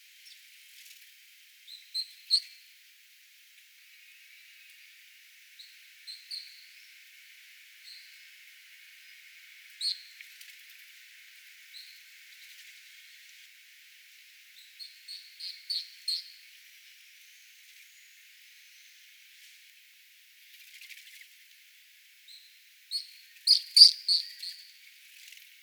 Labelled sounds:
Common Swift (Apus apus)
- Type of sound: call
- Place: Berlin, Berlin, Germany
- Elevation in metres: 40
- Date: 2018-07-10 10:00